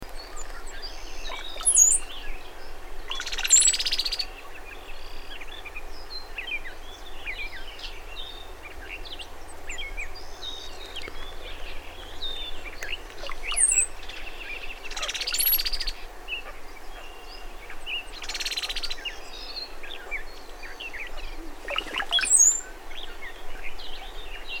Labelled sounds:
Brown-headed Cowbird (Molothrus ater)
- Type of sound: call, song
- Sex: female
- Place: 3 km south of Fishing Lake, SK, Canada
- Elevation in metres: 3
- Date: 2013-06-04 20:26
- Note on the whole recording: sunset in 15 minutes Recorded on a Marantz PMD661 recorder using a Sennheiser ME66 microphone